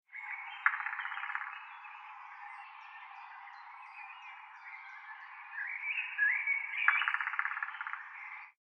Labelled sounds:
Black Woodpecker (Dryocopus martius)